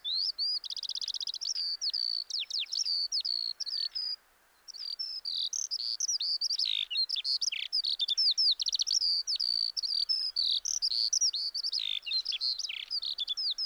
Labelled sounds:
Eurasian Skylark (Alauda arvensis)
- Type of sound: song